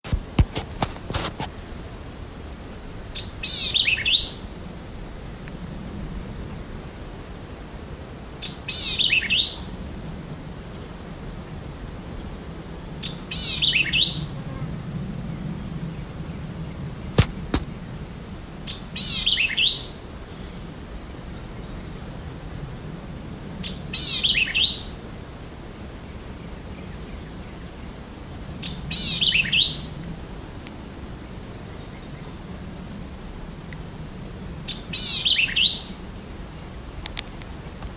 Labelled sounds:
White-eyed Vireo (Vireo griseus)
- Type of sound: song
- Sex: male
- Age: adult
- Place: Merkel, Taylor County, Texas, United States
- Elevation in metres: 600
- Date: 2021-04-24 17:00
- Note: Amplified changed from Mp4 to Mp3 Up in the canopy of large live oak trees